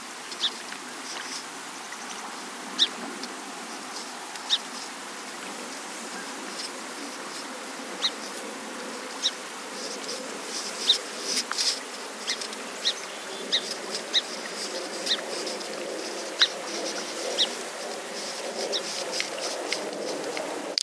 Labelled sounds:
Song Sparrow (Melospiza melodia)
- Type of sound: call
- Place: Loveland, Larimer County, Colorado, United States
- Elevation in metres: 1500
- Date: 2016-01-09 13:15
- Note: Recording edited and spliced for clarity. Big Thompson River riparian vegetation